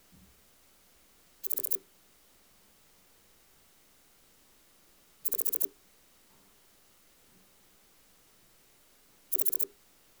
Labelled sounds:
Graceful Bush-cricket (Pachytrachis gracilis)
- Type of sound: calling song
- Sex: male
- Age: adult
- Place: Foiba di Basovizza, loc1, Italy
- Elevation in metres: 380
- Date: 1995-11-01
- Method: studio recording
- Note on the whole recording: mic, 17,7°C, setting:8, social: m